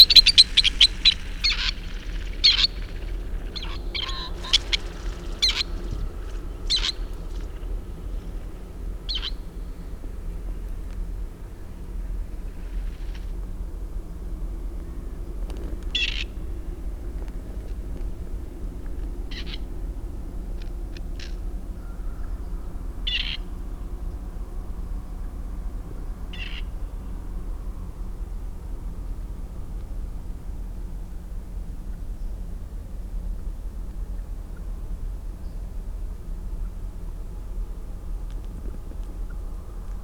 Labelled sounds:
Grey Partridge (Perdix perdix)
- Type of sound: call, flight call
- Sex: female, male
- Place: Ryedale District (near East Lutton), North Yorkshire, England, United Kingdom
- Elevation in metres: 90
- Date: 2012-10-14 07:57
- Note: Grey partridge call ... not filtered ... parabolic ... a covey break cover ... traffic noise